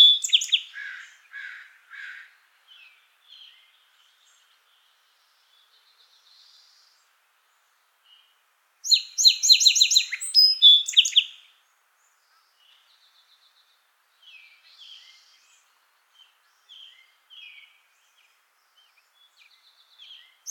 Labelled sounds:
Song Sparrow (Melospiza melodia)
- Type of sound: song